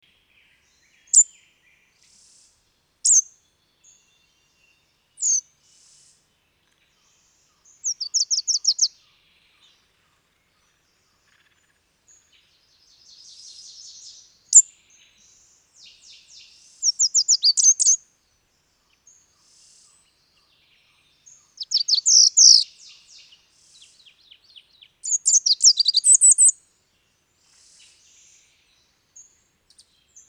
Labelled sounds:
Red Warbler (Cardellina rubra)
- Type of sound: call, song
- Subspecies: rubra
- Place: Volcan Nieve, Jalisco, Mexico
- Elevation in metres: 3000
- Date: 2015-05-30 07:30
- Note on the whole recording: song and calls from the same bird as in XC265586, in response to playback